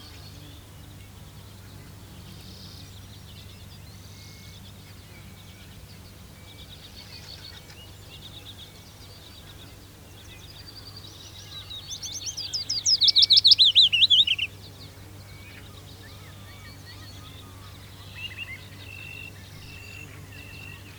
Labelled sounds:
Willow Warbler (Phylloscopus trochilus)
- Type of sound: song